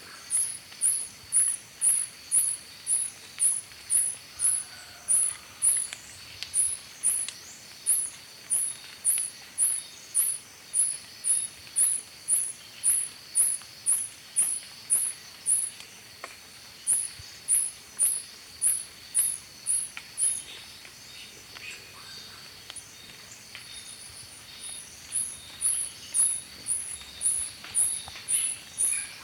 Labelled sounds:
Blue-chinned Sapphire (Chlorestes notata)
- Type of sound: song